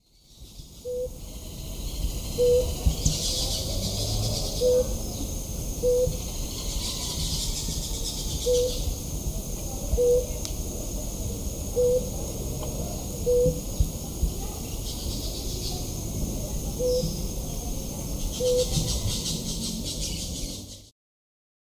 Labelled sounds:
Blue Ground Dove (Claravis pretiosa)
- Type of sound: song
- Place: Bocana de Puriscal, San José, Costa Rica
- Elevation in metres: 650
- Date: 2018-09-30 10:00
- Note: Bird calling/singing naturally